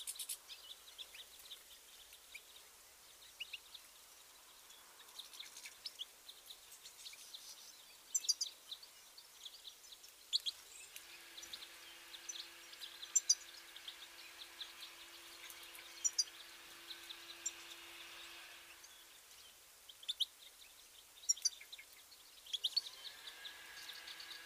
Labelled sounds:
European Goldfinch (Carduelis carduelis)